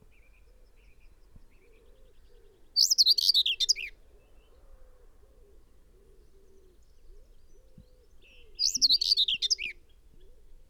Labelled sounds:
Common Whitethroat (Curruca communis)
- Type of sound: song
- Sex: male
- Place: Ryedale District (near West Lutton), North Yorkshire, England, United Kingdom
- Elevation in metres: 90
- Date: 2015-05-25 05:45